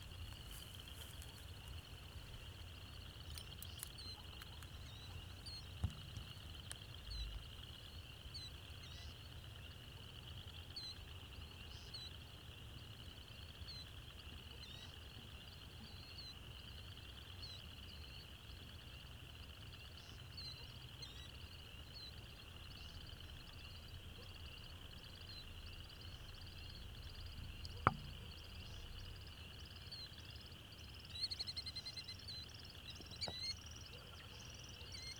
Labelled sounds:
American Woodcock (Scolopax minor)
- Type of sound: call